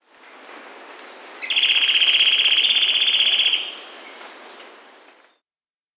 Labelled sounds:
Chestnut-belted Gnateater (Conopophaga aurita)
- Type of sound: song
- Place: BDFFP, Amazonas state, Brazil
- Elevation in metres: 110